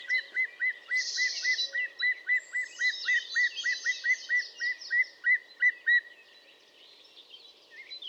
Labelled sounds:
Black Woodpecker (Dryocopus martius)
- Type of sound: song
- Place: Fontainebleau, Seine-et-Marne, Île-de-France, France
- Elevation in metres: 130
- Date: 2020-05-18 06:00